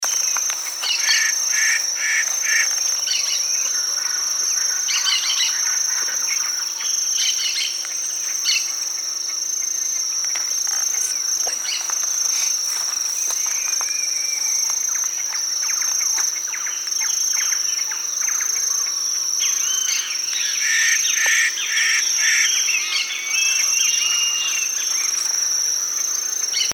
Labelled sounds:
Golden-green Woodpecker (Piculus chrysochloros)
- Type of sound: song
- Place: Cercado, Beni Department, Bolivia
- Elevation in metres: 150
- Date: 2013-09-05 07:30
- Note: Response to playback from a male (with red whisker) near the top of a dead trunk of leafless tree in dense low-stature deciduous woodland